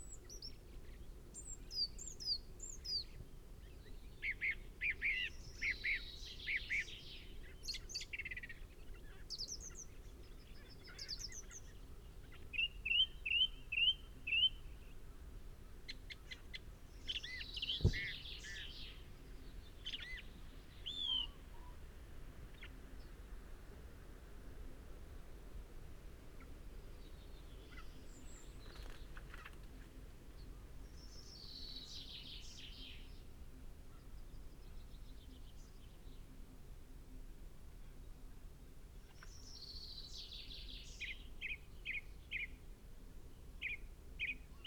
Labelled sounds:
Song Thrush (Turdus philomelos)
- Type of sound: song